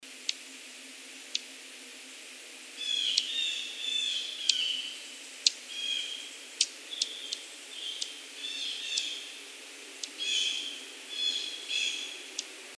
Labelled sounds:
Black-throated Blue Warbler (Setophaga caerulescens)
- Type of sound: call
- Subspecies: cairnsi
- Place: Roan Mountain, Carter County, Tennessee, United States
- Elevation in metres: 800
- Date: 2016-08-02 09:40